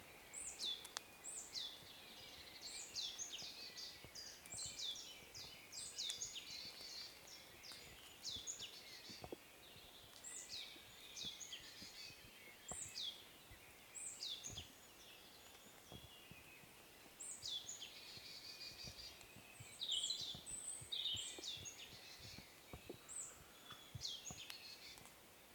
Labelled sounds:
Marsh Tit (Poecile palustris)
- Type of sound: call
- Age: adult
- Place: Arrondissement de Quimper (near Scaër), Finistere, Brittany, France
- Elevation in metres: 180
- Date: 2023-04-28 08:37